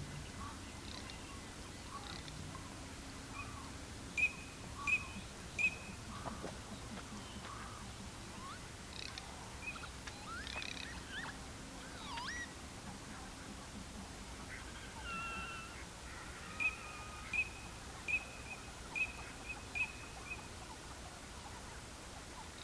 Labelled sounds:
Eurasian Teal (Anas crecca)
- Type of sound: flight call